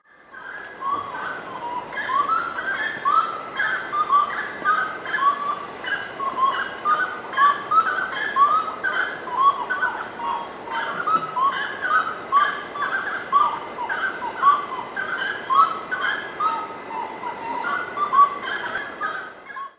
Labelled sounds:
Grey-cowled Wood Rail (Aramides cajaneus)
- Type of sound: duet, song
- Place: Talari Mountain Lodge, Costa Rica
- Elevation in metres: 850
- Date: 2019-07-22 18:30
- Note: Labeled "Gray-cowled" in eBird